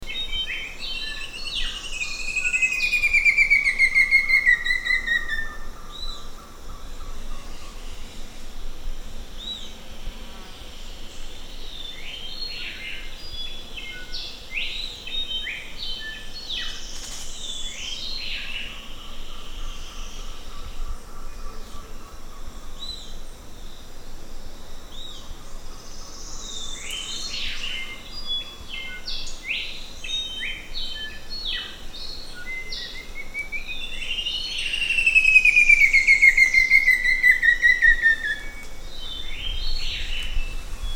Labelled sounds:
Ivory-billed Woodcreeper (Xiphorhynchus flavigaster)
- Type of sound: song
- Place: Reserva de la Biosfera Selva el Ocote, Chiapas, Mexico
- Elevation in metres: 950
- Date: 2015-03-22 09:39